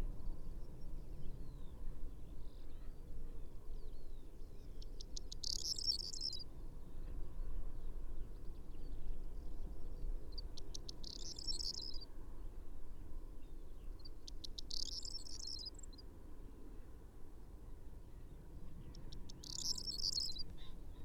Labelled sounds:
Corn Bunting (Emberiza calandra)
- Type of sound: song